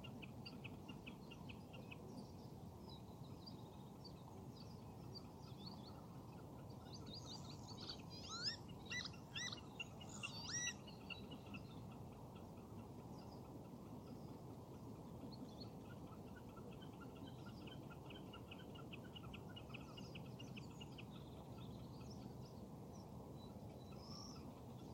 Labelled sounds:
Common Snipe (Gallinago gallinago)
- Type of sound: call